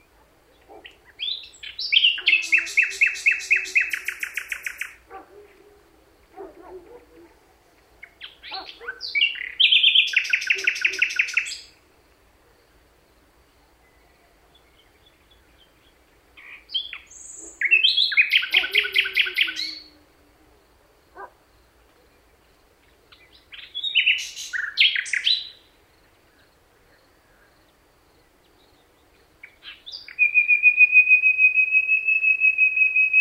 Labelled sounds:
Common Nightingale (Luscinia megarhynchos)
- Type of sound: song